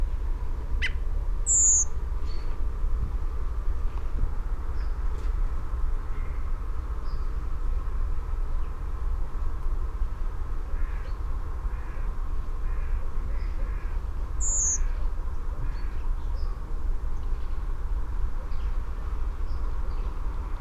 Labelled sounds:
Redwing (Turdus iliacus)
- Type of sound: call, flight call
- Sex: male
- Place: Ryedale District (near West Lutton), North Yorkshire, England, United Kingdom
- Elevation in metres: 100
- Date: 2008-01-07 08:50
- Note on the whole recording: Redwing calls soundscape ... not filtered ... parabolic reflector ... automotive noise ... and sheep